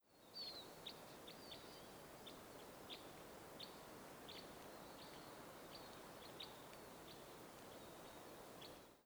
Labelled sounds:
Red Crossbill (Loxia curvirostra)
- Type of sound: flight call
- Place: Kanaküla, Saarde Parish, Pärnu maakond, Estonia
- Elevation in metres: 40
- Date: 2020-03-24 08:00
- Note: N4